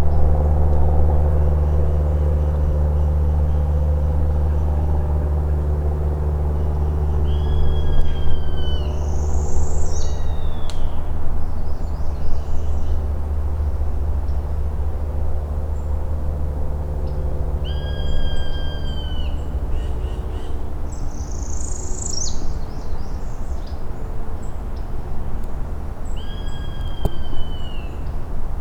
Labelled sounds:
Short-tailed Hawk (Buteo brachyurus)